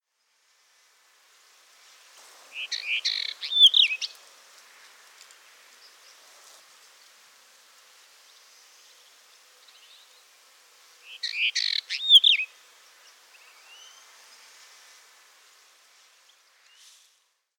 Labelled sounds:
Black Wheatear (Oenanthe leucura)
- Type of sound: song
- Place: La Litera (near Albelda), Huesca, Aragón, Spain
- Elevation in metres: 400
- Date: 2020-03-08 13:00